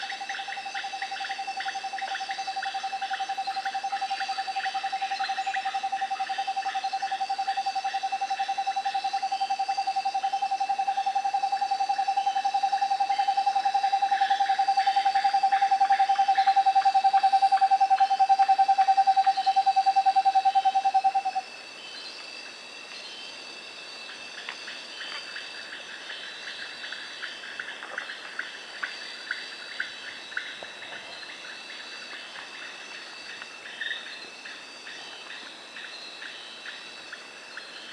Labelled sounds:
Black-capped Screech Owl (Megascops atricapilla)
- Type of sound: song